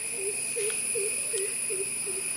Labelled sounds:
Greater Coucal (Centropus sinensis)
- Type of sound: call
- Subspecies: parroti
- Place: Nilambur, Malappuram, Kerala, India
- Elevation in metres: 40
- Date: 2014-08-16 16:00